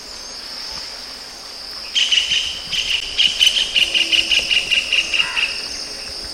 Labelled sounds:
White-throated Kingfisher (Halcyon smyrnensis)
- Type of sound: alarm call, call
- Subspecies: fusca
- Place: Sigiriya forest, Sri Lanka
- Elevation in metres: 200
- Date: 2014-12-11 07:00